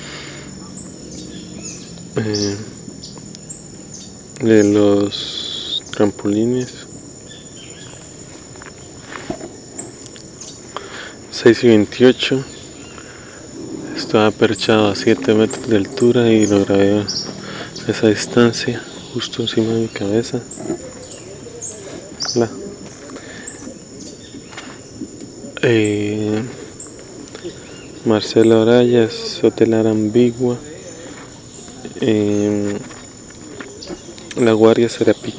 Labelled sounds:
Scaly-breasted Hummingbird (Phaeochroa cuvierii)
- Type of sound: song